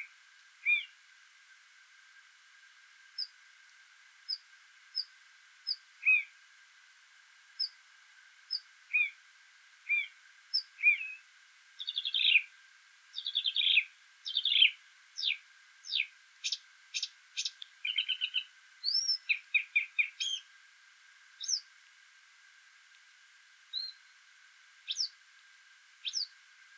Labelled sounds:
Marsh Warbler (Acrocephalus palustris)
- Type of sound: song